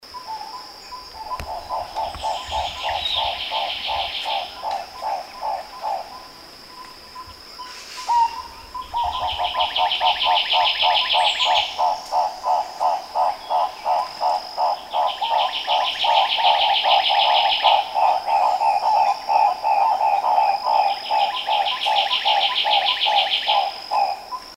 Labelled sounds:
Yellow-billed Turaco (Tauraco macrorhynchus)
- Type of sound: call, song
- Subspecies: verreauxii
- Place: Mount Cameroon, Cameroon
- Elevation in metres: 1300
- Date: 2012-03-27
- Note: several birds calling from the canopy near camp one